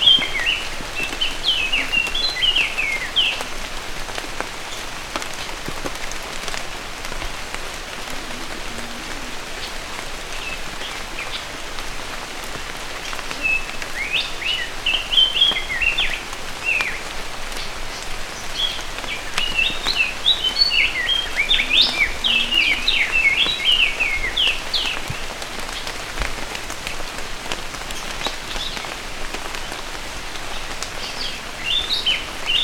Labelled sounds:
White-chinned Myzomela (Myzomela albigula)
- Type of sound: song